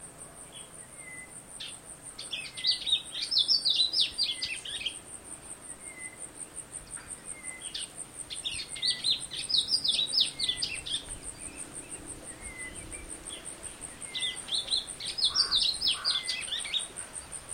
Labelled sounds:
Northern Crombec (Sylvietta brachyura)
- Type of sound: song
- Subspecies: brachyura
- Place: Mont Korhogo, Korhogo, Savanes, Ivory Coast
- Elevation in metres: 440
- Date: 2016-05-05 10:00
- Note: Bird foraging in a small plantation of cashew trees